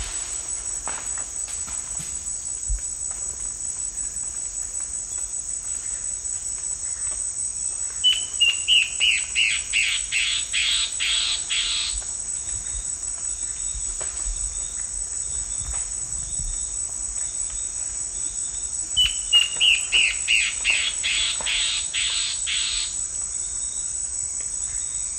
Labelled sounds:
Peruvian Warbling Antbird (Hypocnemis peruviana)
- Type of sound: song